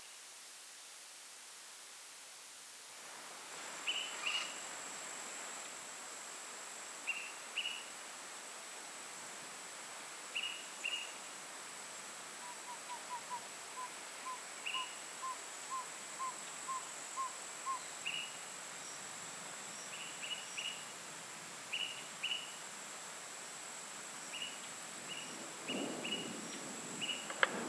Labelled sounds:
Greater Pewee (Contopus pertinax)
- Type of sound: call
- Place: Carretera 16--KM 286, Yécora, Sonora, Mexico
- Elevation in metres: 1700
- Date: 2015-08-14 16:15
- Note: High pass filter ran and amplified. Very mixed pine-oak. Had been doing Mountain Pygmy Owl calls prior to this plus real owl which responded and was calling in this recording (clipped as XC283531). Same individual as XC283529 which was recorded before this one